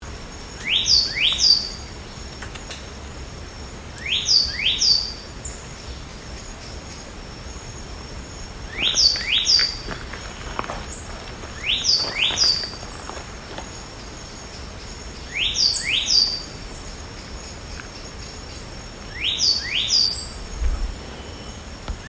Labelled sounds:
Jamaican Vireo (Vireo modestus)
- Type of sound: song
- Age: adult
- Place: Ecclesdown Road, Portland Parish, Jamaica
- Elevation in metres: 300
- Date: 2022-12-19 10:30
- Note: About 15m in tropical forest